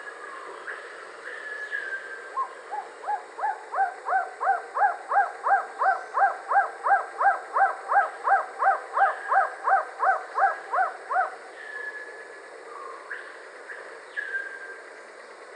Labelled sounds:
Black-tailed Trogon (Trogon melanurus)
- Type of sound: song